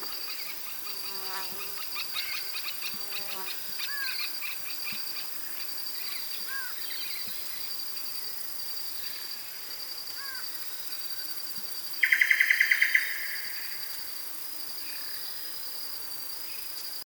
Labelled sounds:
Giant Antshrike (Batara cinerea)
- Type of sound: call